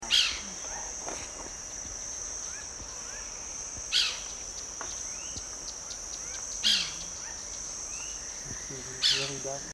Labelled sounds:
Long-billed Honeyeater (Melilestes megarhynchus)
- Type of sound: call
- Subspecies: megarhynchus
- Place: Boana, Morobe Province, Papua New Guinea
- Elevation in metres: 890
- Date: 1996-08-17 14:00
- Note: Reference: NG6-7: 29:00-29:17